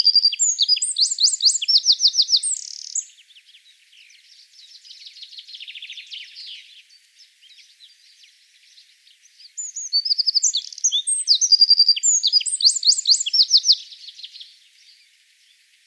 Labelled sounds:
Eurasian Wren (Troglodytes troglodytes)
- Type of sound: song